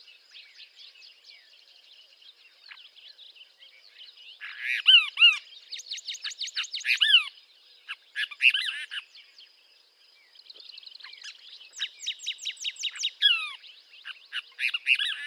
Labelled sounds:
Canyon Towhee (Melozone fusca)
- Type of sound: dawn song